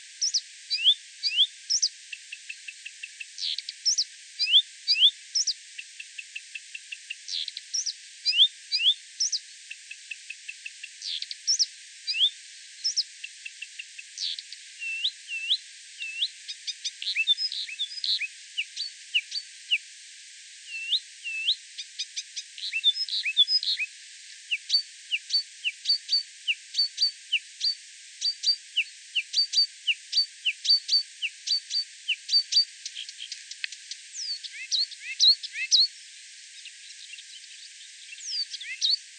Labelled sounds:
Blyth's Reed Warbler (Acrocephalus dumetorum)